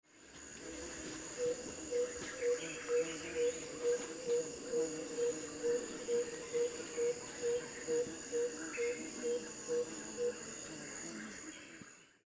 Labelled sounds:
Hairy-breasted Barbet (Tricholaema hirsuta)
- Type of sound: song
- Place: Nsuta Forest, Ghana
- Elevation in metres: 60
- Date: 2017-11-07 09:06